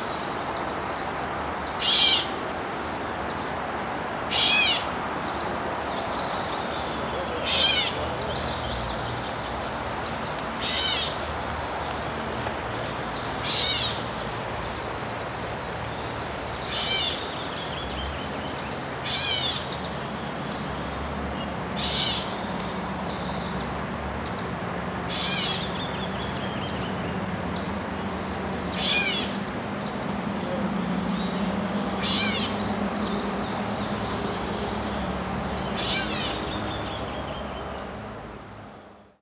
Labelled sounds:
Grey Catbird (Dumetella carolinensis)
- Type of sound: call